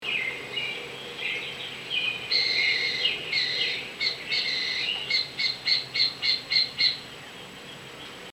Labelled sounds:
Burrowing Owl (Athene cunicularia)
- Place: Serra Caçador - Laurentino - Santa Catarina, Brazil
- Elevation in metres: 450
- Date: 2008-11-01 17:40